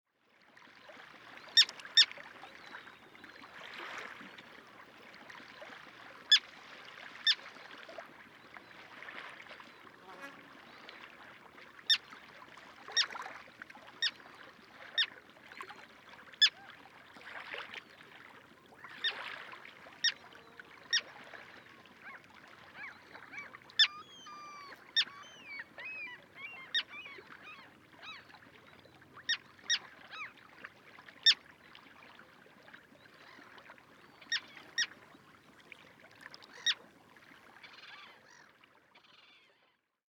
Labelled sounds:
Common Tern (Sterna hirundo)
- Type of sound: call
- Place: Kråks skjutfält, Karlsborg, Västergötland, Sweden
- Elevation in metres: 100
- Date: 2016-07-27 14:26